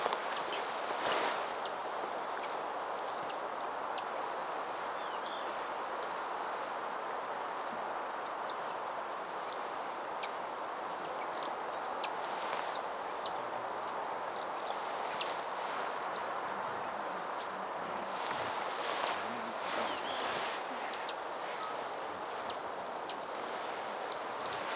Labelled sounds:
Black-throated Bushtit (Aegithalos concinnus)
- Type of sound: call
- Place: Jade Mt., Taiwan
- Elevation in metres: 2600
- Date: 2021-01-09 07:30